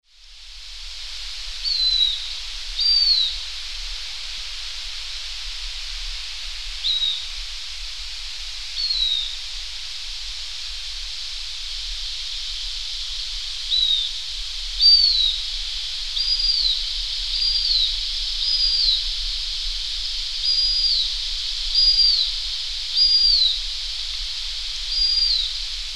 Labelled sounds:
Chilean Hawk (Accipiter chilensis)
- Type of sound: song
- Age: juvenile
- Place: PN Lanin-Laguna Verde, Neuquen, Argentina
- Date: 2002-01-26